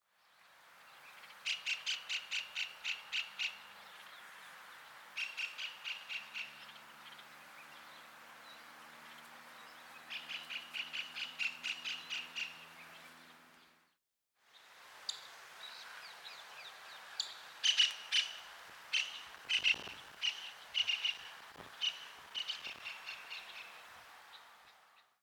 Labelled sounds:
White-throated Kingfisher (Halcyon smyrnensis)
- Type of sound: call, flight call
- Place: Sila Park, United Arab Emirates
- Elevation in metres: 40
- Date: 2022-01-08 12:00
- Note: Vagrant bird in suburban park. Two cuts, taken several minutes apart. High pass filter (1000Hz, 12db applied)